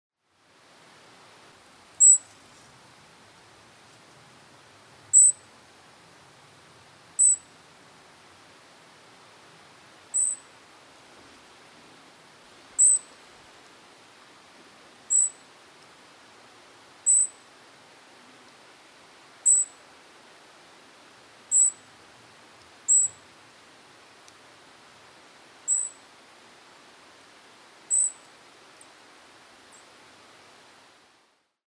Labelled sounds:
Golden-crowned Kinglet (Regulus satrapa)
- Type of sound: call
- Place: Road Prong Trail from Clingmans Dome Road, Great Smoky Mountains National Park (near Gatlinburg), Tennessee, United States
- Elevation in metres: 1500
- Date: 2014-11-09 12:25
- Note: called low on evergreen